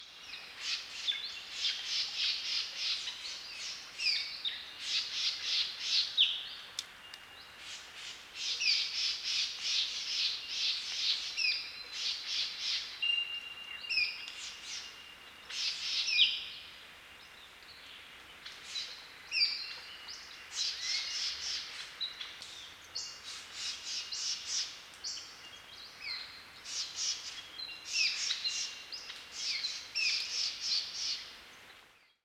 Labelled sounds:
White-naped Honeyeater (Melithreptus lunatus)
- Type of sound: call
- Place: Dharug National Park (near Gunderman), New South Wales, Australia
- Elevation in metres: 220
- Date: 2012-09-05 10:30